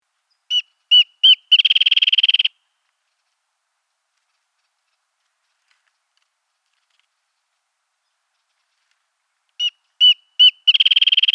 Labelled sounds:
Wrentit (Chamaea fasciata)
- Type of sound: song
- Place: Happy Canyon Road, Santa Barbara Co., California, United States
- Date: 2009-01-05 08:00